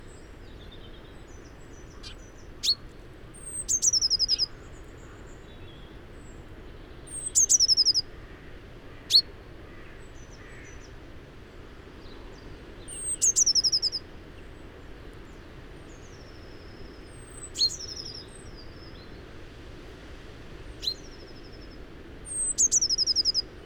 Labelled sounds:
Eurasian Blue Tit (Cyanistes caeruleus)
- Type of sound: call
- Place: Ryedale District (near Helperthorpe), North Yorkshire, England, United Kingdom
- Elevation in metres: 80
- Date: 2018-02-11 07:48